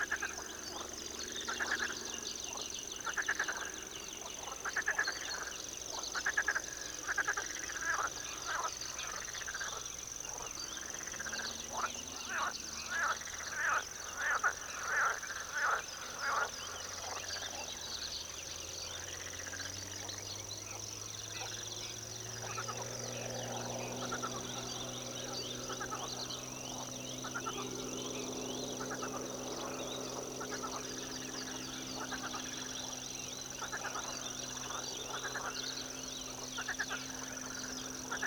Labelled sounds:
Common Grasshopper Warbler (Locustella naevia)
- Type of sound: song